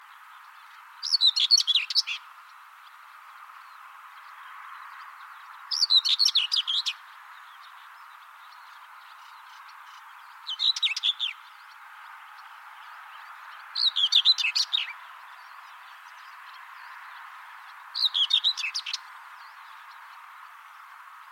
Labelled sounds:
Common Whitethroat (Curruca communis)
- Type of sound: song
- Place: Ried bei Kerzers, See, Fribourg, Switzerland
- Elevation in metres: 440
- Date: 2017-07-05 06:00